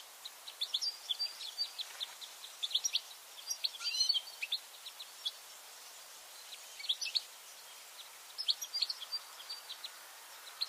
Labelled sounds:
European Goldfinch (Carduelis carduelis)